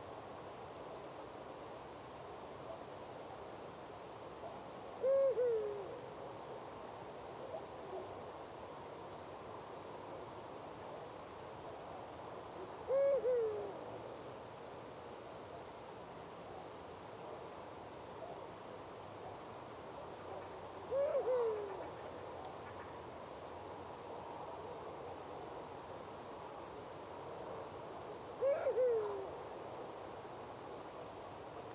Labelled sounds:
Eurasian Eagle-Owl (Bubo bubo)
- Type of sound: song